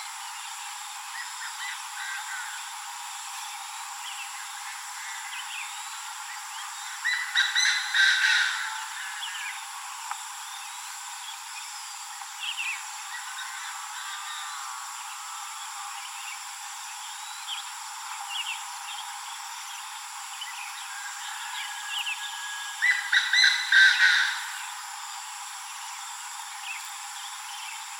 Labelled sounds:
Chinese Francolin (Francolinus pintadeanus)
- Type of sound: call